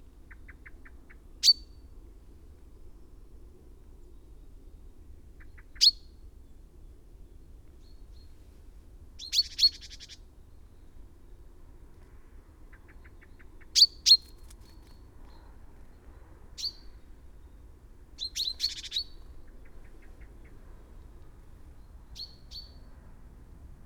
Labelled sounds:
Common Chaffinch (Fringilla coelebs)
- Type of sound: call